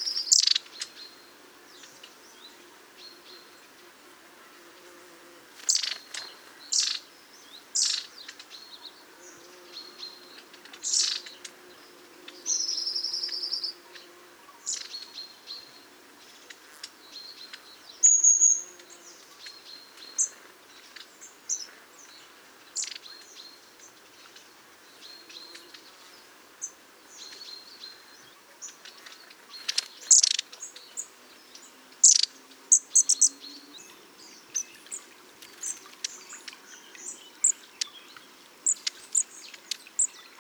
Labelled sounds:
Long-tailed Tit (Aegithalos caudatus)
- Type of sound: call